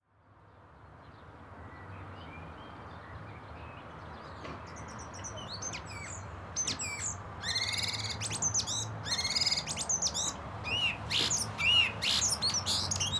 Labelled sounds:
Common Blackbird (Turdus merula)
- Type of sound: song
- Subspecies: merula
- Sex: male
- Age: adult
- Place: Hochdorf / Enz, Baden-Württemberg, Germany
- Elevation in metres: 360
- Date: 2022-03-16 15:24